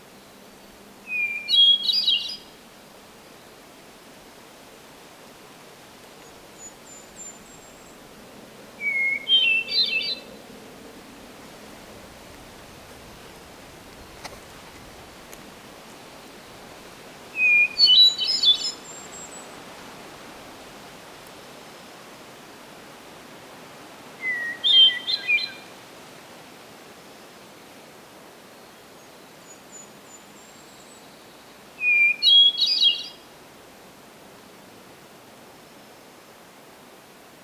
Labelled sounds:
Hermit Thrush (Catharus guttatus)
- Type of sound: song